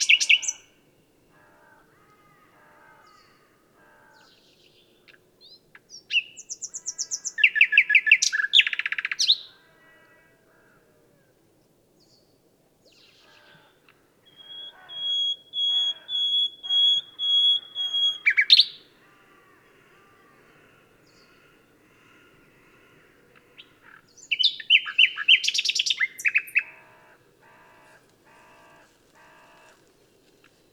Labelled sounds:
Common Nightingale (Luscinia megarhynchos)
- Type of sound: song